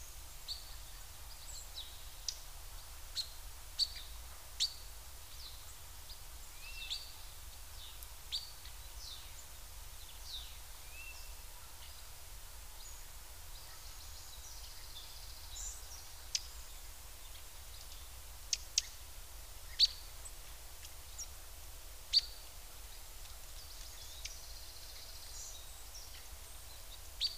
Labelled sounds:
European Pied Flycatcher (Ficedula hypoleuca)
- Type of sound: call